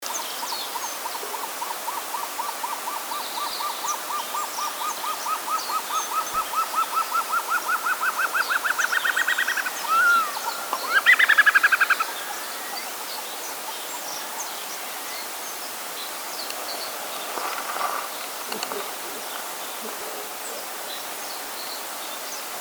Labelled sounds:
Altai Snowcock (Tetraogallus altaicus)
- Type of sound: call, song
- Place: Baga Bogt, Baruunbayan-Ulaan, Övörkhangai, Mongolia
- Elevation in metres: 2650
- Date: 2017-05-26 20:18